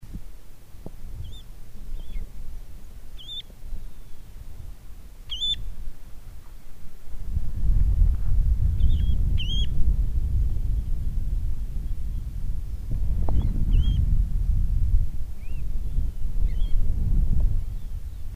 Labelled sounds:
American Golden Plover (Pluvialis dominica)
- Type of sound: call
- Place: Estancia El Matrero, Colonia La Brava, San Javier;, Santa Fe, Argentina
- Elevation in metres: 40
- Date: 2012-02-01